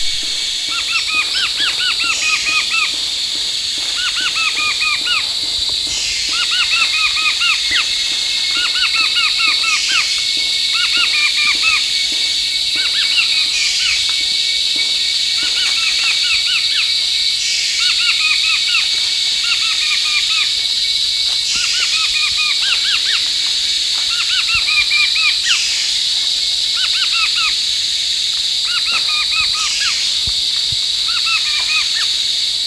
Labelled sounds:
Chestnut-rumped Babbler (Stachyris maculata)
- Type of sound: begging call
- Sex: female, male
- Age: juvenile
- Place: Rainforest Discovery Centre, Sepilok, Malaysia
- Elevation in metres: 30
- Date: 2018-08-03 08:00